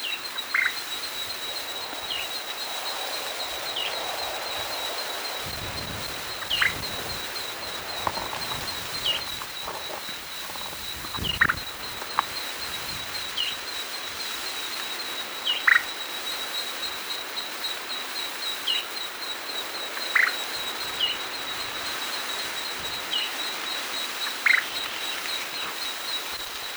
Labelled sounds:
Small-headed Elaenia (Elaenia sordida)